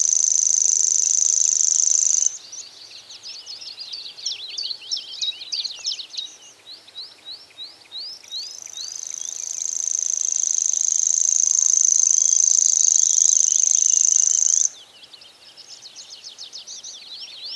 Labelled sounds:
Common Grasshopper Warbler (Locustella naevia)